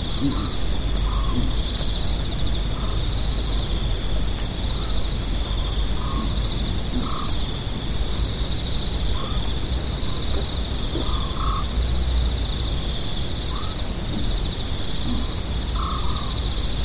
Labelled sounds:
African Scops Owl (Otus senegalensis)
- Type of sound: call